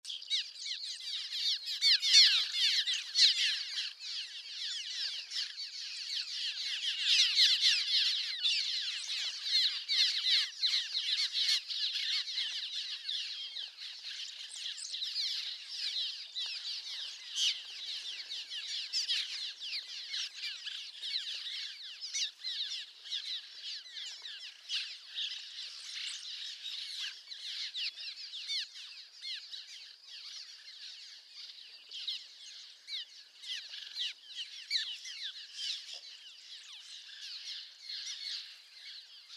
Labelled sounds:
American Cliff Swallow (Petrochelidon pyrrhonota)
- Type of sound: call
- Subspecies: ganieri
- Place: Tallgrass Prairie Preserve, Pawhuska, Oklahoma, United States
- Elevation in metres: 300
- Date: 2023-05-08 08:12
- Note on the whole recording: colony at a culvert; interval shortened at 0:46